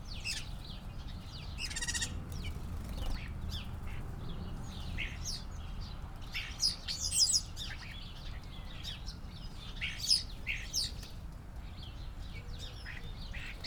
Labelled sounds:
Common Starling (Sturnus vulgaris)